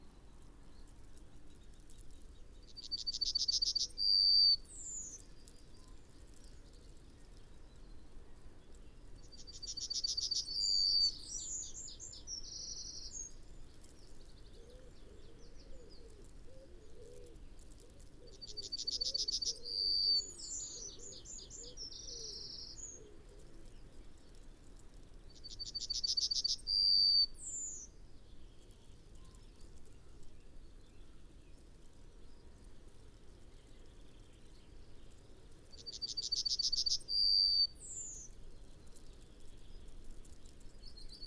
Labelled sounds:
Yellowhammer (Emberiza citrinella)
- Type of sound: song
- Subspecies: citrinella
- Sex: male
- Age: adult
- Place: Ryedale District (near Helperthorpe), North Yorkshire, England, United Kingdom
- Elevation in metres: 80
- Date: 2022-03-06 07:10